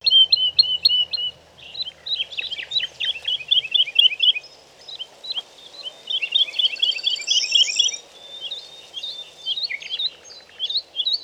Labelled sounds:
Woodlark (Lullula arborea)
- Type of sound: song
- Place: El Condado (near Fuente de la Corcha), Huelva, Andalucía, Spain
- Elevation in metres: 180
- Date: 2023-04-08 09:44
- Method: in the hand